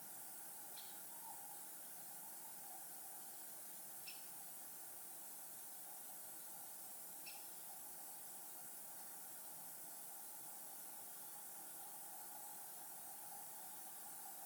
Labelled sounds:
Great Spotted Woodpecker (Dendrocopos major)
- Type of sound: alarm call
- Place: Bobingen / Schwettinger -in Bayern, Germany
- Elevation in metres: 516
- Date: 2021-12-26